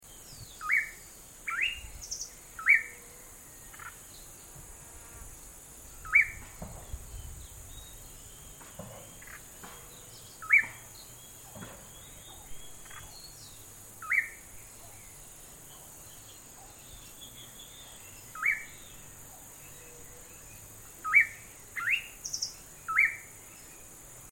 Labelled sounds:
Buff-breasted Wren (Cantorchilus leucotis)
- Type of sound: call
- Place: El Real, Darien Province, Panama
- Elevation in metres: 100
- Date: 2010-07-10 16:00